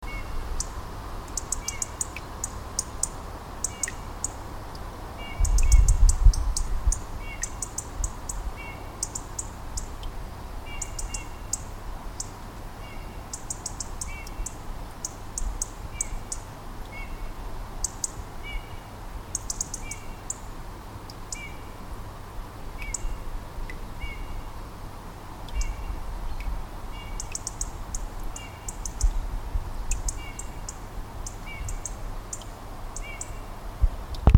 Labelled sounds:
European Robin (Erithacus rubecula)
- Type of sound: alarm call
- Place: Kuortti, Pertunmaa, Southern Savonia, Finland
- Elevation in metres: 130
- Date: 2015-08-29 08:41